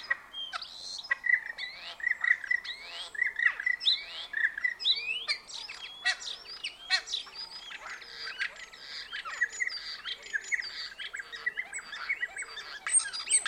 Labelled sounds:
Common Starling (Sturnus vulgaris)
- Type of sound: song